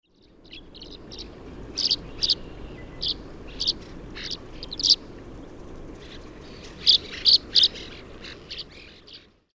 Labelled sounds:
Tree Swallow (Tachycineta bicolor)
- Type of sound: flight call, flight calls
- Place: California: near Lake Tahoe, United States
- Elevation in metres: 1900